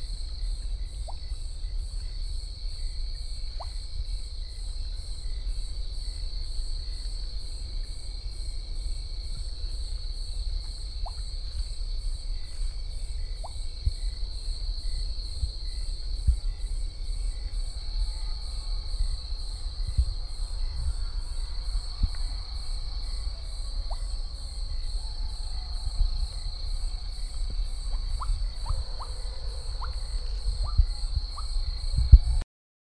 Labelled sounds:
Pauraque (Nyctidromus albicollis)
- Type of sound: call